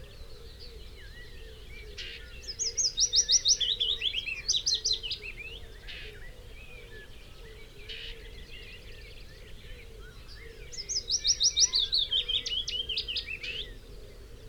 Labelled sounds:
Willow Warbler (Phylloscopus trochilus)
- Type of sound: song